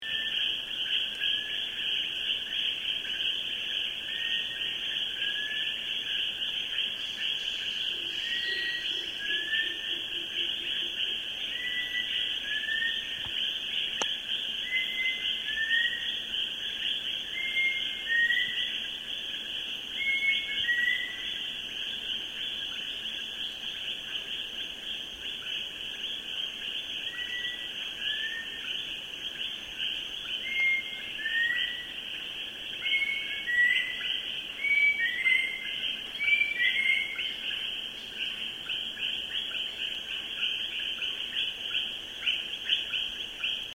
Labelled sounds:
Rusty-breasted Cuckoo (Cacomantis sepulcralis)
- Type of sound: song
- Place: Negros; Mt. Canlaon, Philippines
- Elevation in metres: 1000
- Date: 2010-05-05
- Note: Previously published on AVoCet as AV10763. Certainty: slightly less than 100%. ID determined by: not seen. GPS: estimate from Google Earth